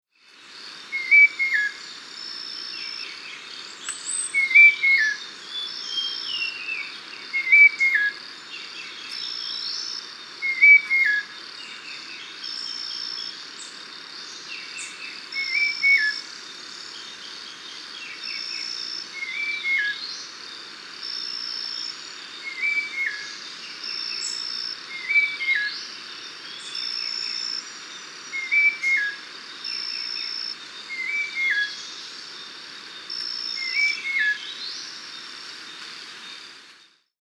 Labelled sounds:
White-breasted Wood Wren (Henicorhina leucosticta)
- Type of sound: song
- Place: Las Heliconias Lodge, Alajuela, Costa Rica
- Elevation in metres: 800
- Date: 2010-03-25 07:30
- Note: (Background: Green Shrike Vireo, Blue-black Grosbeak)